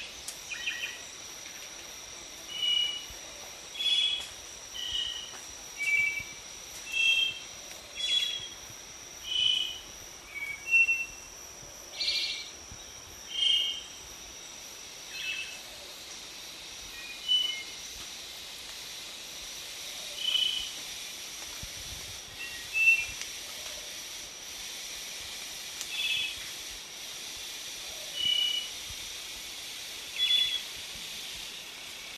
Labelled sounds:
Speckled Nightingale-Thrush (Catharus maculatus)
- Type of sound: song